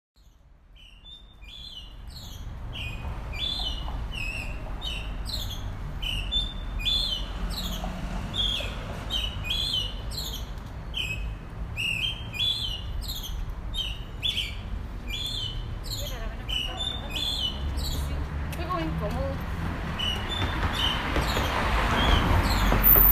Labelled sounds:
Austral Thrush (Turdus falcklandii)
- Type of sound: song
- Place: Viña del Mar, Valparaiso, Región de Valparaíso, Chile
- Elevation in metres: 30
- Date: 2020-11-16 18:00